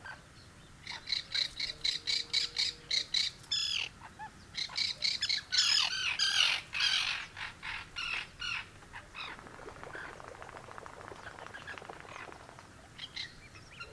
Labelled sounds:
Common Tern (Sterna hirundo)